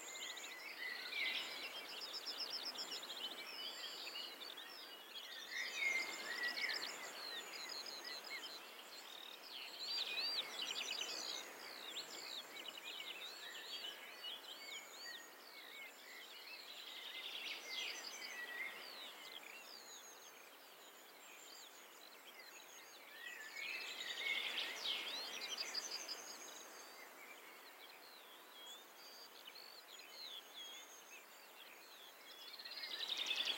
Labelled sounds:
Eurasian Skylark (Alauda arvensis)
- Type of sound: song